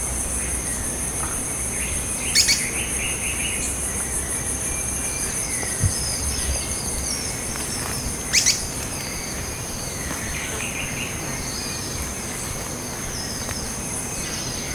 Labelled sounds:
White-throated Spadebill (Platyrinchus mystaceus)
- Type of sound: call